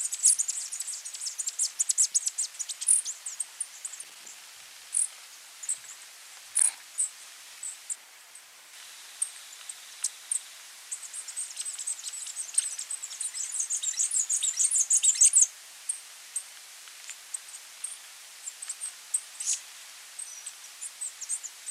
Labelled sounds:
White-browed Conebill (Conirostrum ferrugineiventre)